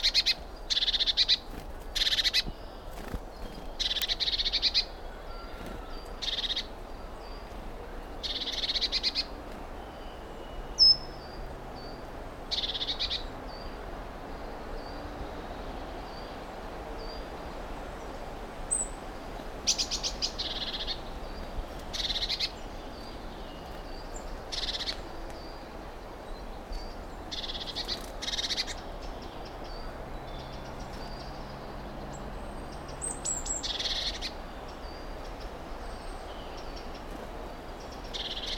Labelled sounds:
Great Tit (Parus major)